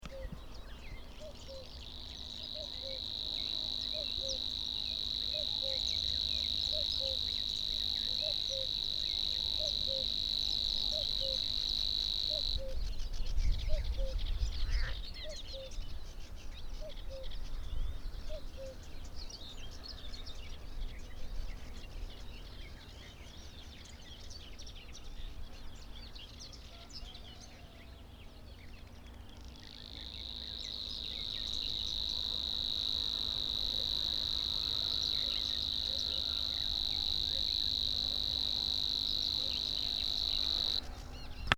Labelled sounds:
Savi's Warbler (Locustella luscinioides)
- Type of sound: song
- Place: Gmina Goniądz (near Dawidowizna), moniecki, podlaskie, Poland
- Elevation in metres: 110
- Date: 2016-05-23 04:00